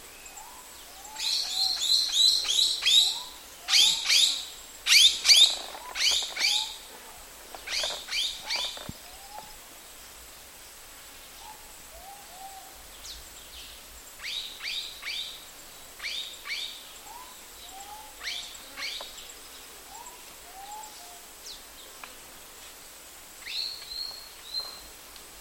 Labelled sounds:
Red-cheeked Parrot (Geoffroyus geoffroyi)
- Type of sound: call
- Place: Wetar Island, Indonesia
- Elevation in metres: 190
- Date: 2014-10-12 11:00